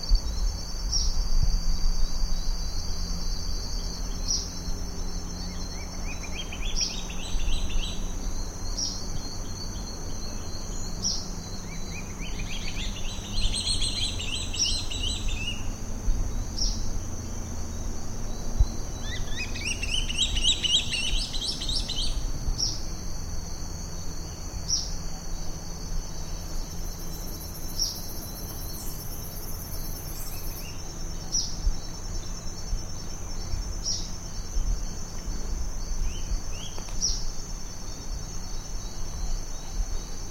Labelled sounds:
Swallow-tailed Kite (Elanoides forficatus)
- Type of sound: calls-contact notes-song